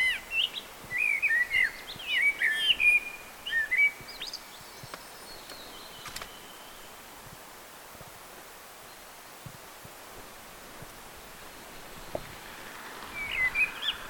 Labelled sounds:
Common Blackbird (Turdus merula)
- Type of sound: song